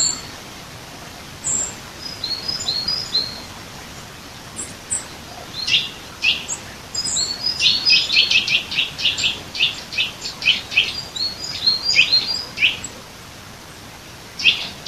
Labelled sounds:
Coal Tit (Periparus ater)
- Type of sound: song